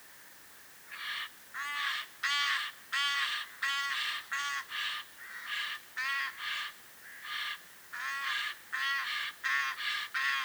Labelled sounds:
Egyptian Goose (Alopochen aegyptiaca)
- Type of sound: call
- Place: Suedsee, Laupheim, Biberach, Tübingen, Baden-Württemberg, Germany
- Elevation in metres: 500
- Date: 2023-09-30 08:00